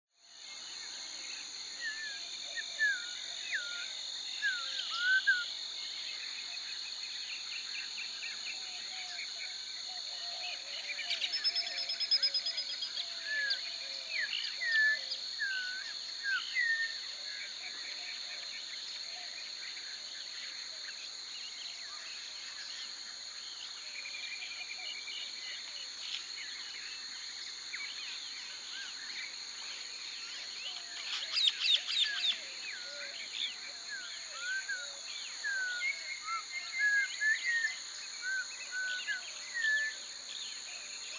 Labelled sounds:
Audubon's Oriole (Icterus graduacauda)
- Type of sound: call, song
- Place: San Ygnacio, Zapata Co, Texas, United States
- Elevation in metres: 90
- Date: 2015-05-11 06:27
- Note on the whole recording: at dawn, in heavy vegetation along river calls at 5:44.5